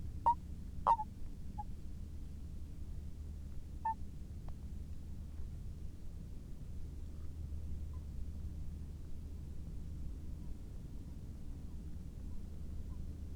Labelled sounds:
Common Toad (Bufo bufo)
- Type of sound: advertisement call